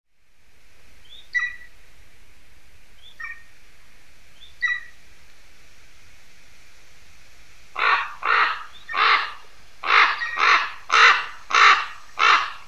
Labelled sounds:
Golden Eagle (Aquila chrysaetos)
- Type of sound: call
- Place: Murmastienes, Varakļāni Municipality, Latvia
- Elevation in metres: 110
- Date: 2017-09-23 09:36
- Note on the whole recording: In nesting area. Eagle not seen during recording. Parts of Raven cut out. Distant recording from a webcam with bad sound equipment. Just for the benefit of the Latvian collection. No breeding on this nest this season. Recorded from webcam Golden eagle (Klinšu ērglis), Teiču dabas rezervāts, Murmastiene, Varakļāni, Madona, Latvia